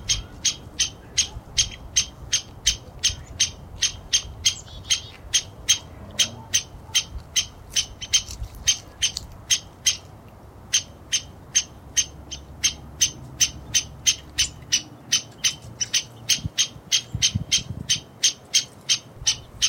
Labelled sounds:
Downy Woodpecker (Dryobates pubescens)
- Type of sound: alarm call